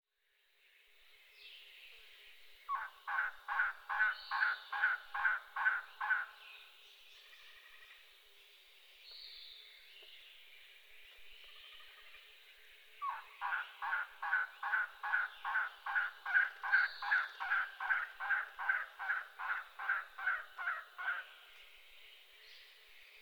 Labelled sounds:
Elegant Trogon (Trogon elegans)
- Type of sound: song
- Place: Cave Creek, Chiricahua Mountains, Cochise County, Arizona, United States
- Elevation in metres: 1570
- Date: 2008-07-11 07:48